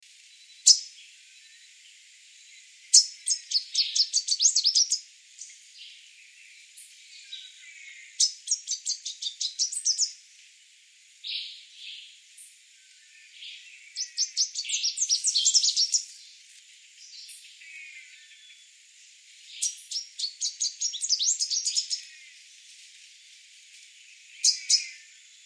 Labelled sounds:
Rufous-capped Warbler (Basileuterus rufifrons)
- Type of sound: song
- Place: Santa Rosa National Park, Costa Rica
- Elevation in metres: 300
- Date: 2006-05-10 10:00